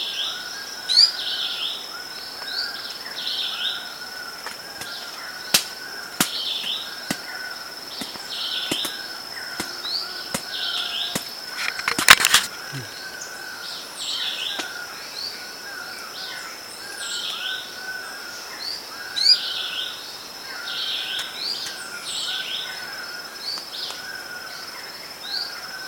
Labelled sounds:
Rufous-naped Greenlet (Pachysylvia semibrunnea)
- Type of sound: song